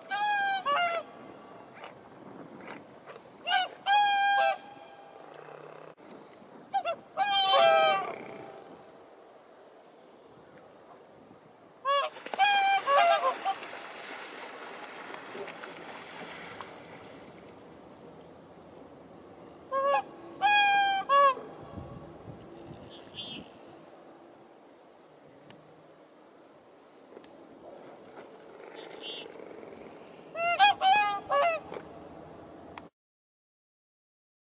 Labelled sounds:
Whooper Swan (Cygnus cygnus)